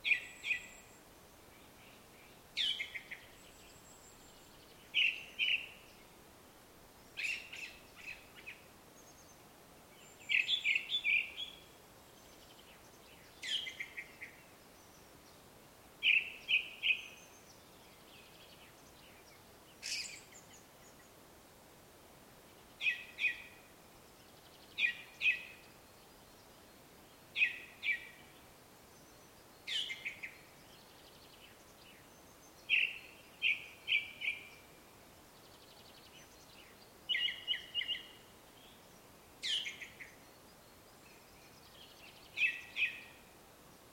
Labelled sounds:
Ring Ouzel (Turdus torquatus)
- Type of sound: song